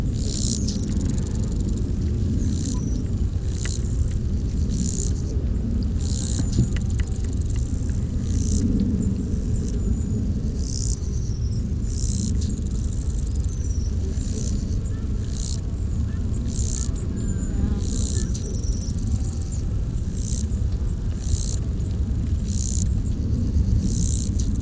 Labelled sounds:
Lesser Marsh Grasshopper (Chorthippus albomarginatus)
- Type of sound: courtship song
- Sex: male
- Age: adult
- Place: Great Britain (near Goldcliff), Newport, Wales, United Kingdom
- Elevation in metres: 10
- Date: 2023-08-10 11:58